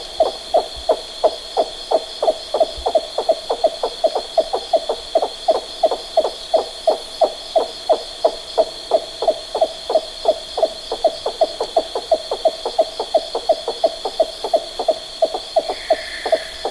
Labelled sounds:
Sumba Boobook (Ninox rudolfi)
- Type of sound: song